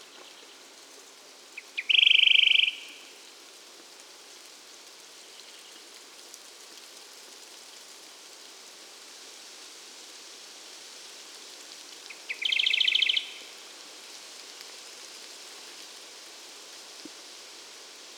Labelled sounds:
Radde's Warbler (Phylloscopus schwarzi)
- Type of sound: song